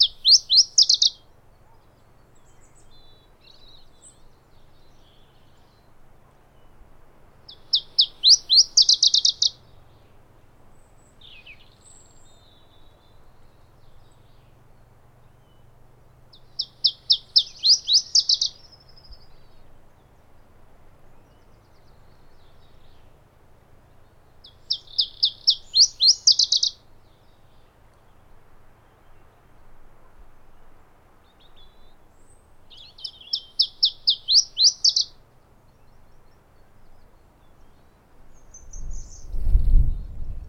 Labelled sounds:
Iberian Chiffchaff (Phylloscopus ibericus)
- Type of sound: song